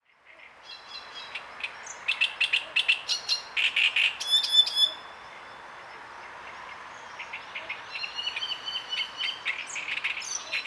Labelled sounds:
Great Reed Warbler (Acrocephalus arundinaceus)
- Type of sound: song
- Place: Tychy, Tychy, śląskie, Poland
- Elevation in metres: 260
- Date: 2019-06-02 20:45
- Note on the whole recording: City park with ponds, high pass filter 1300 Hz 6 dB, ZOOM H1n